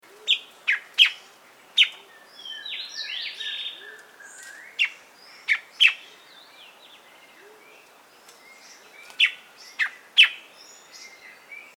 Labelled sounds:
Yellow-tailed Oriole (Icterus mesomelas)
- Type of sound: call
- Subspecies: taczanowskii
- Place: Jorupe NR, Loja, Ecuador
- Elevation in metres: 650
- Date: 2018-03-26